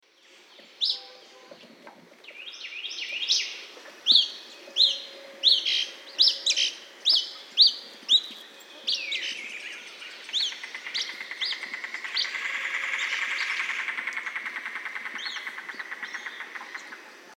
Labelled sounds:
Acadian Flycatcher (Empidonax virescens)
- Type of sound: call
- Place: Lake Cormorant, DeSoto County, Mississippi, United States
- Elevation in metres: 60
- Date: 2016-05-30 18:30
- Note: heard in dense understory. giving down slurred calls with occasional buzz calls attached. never was able to see the bird